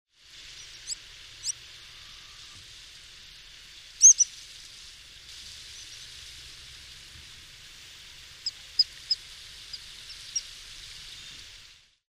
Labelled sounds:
Rock Pratincole (Glareola nuchalis)
- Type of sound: call
- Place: Twifo Praso--Pra River, Central, Ghana
- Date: 2022-03-21 16:00